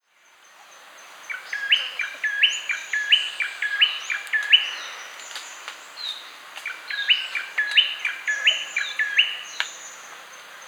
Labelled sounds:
Rufous-tailed Tailorbird (Orthotomus sericeus)
- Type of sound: song
- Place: Cayulo Streamside Trail, near Puerto Princesa, Palawan, MIMAROPA, Philippines
- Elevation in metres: 30
- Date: 2024-03-20 08:28